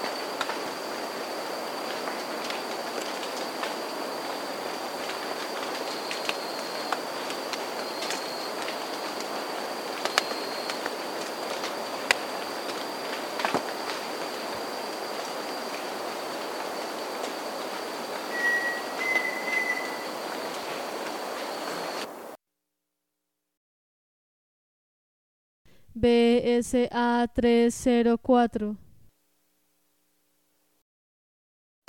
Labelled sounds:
White-bellied Antpitta (Grallaria hypoleuca)